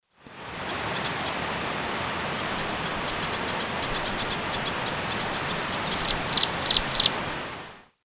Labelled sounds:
Striped Prinia (Prinia striata)
- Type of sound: call, song
- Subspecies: striata
- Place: Wuling Recreation Area, Shei-pa National Park, Taiwan
- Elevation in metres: 1800
- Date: 2010-06-23 17:00